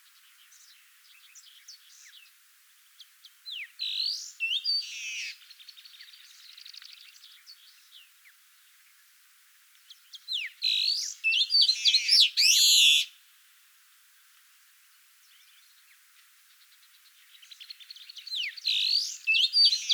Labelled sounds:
Long-tailed Meadowlark (Leistes loyca)